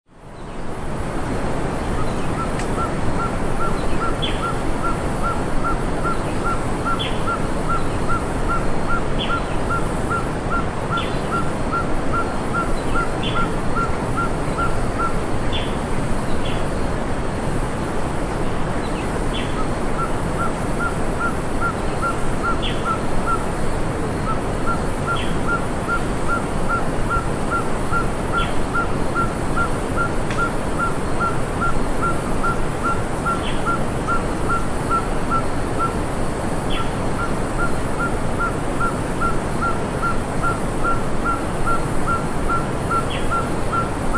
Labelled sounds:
Ferruginous Pygmy Owl (Glaucidium brasilianum)
- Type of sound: song
- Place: San Pedro, Manu Road, Cusco, Peru
- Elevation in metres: 1450
- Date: 2010-09-07 07:40